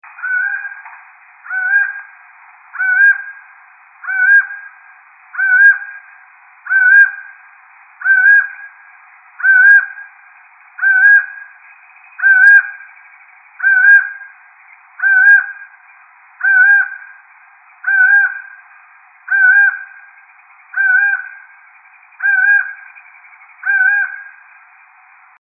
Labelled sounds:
Laughing Falcon (Herpetotheres cachinnans)
- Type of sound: song
- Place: Finca San Jorge, Morelia/Caquetá, Colombia
- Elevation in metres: 240
- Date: 2020-04-20 14:00